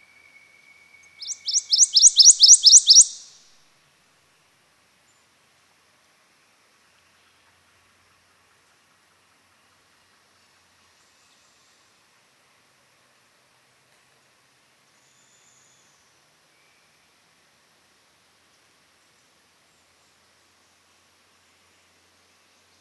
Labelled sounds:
Prothonotary Warbler (Protonotaria citrea)